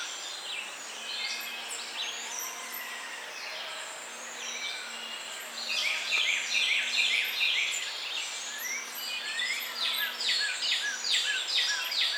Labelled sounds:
Mourning Warbler (Geothlypis philadelphia)
- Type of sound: song